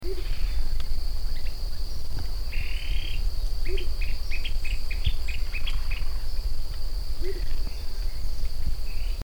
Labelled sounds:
Yellow Tyrannulet (Capsiempis flaveola)
- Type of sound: song
- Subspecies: magnirostris
- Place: Mindo, Pichincha, Ecuador
- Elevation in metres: 1350
- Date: 2005-01-15 7:40